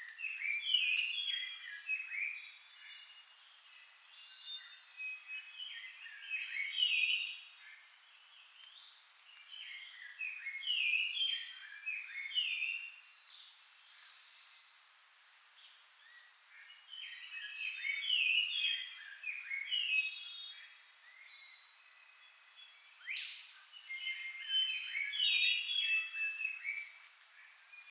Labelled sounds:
Nava's Wren (Hylorchilus navai)
- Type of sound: song